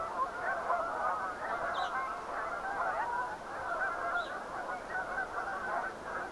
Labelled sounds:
Common Reed Bunting (Emberiza schoeniclus)
- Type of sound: call
- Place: RSPB Otmoor - path between the hides, Oxfordshire, England, United Kingdom
- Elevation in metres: 60
- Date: 2021-12-11 8:24